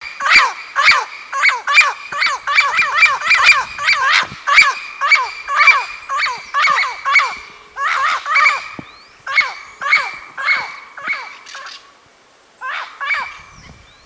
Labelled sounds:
Yellow-crowned Amazon (Amazona ochrocephala)
- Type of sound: flight call
- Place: Sistemas de Trilhas do PPBio, Parque Nacional do Viruá, Caracaraí, Roraima, Brazil
- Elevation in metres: 80
- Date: 2018-03-20 07:00